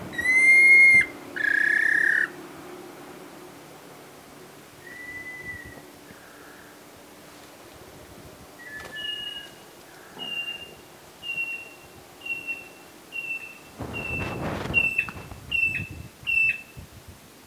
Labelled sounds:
Muisca Antpitta (Grallaria rufula)
- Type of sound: call
- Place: Guayabetal, Cundinamarca, Colombia
- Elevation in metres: 2300
- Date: 2021-12-07 08:00
- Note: Muisca antpitta